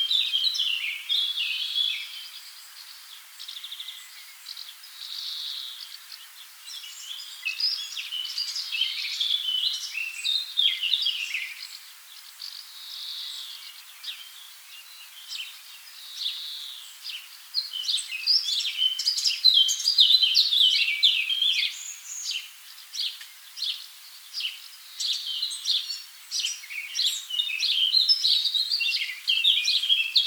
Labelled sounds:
Eurasian Blackcap (Sylvia atricapilla)
- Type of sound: song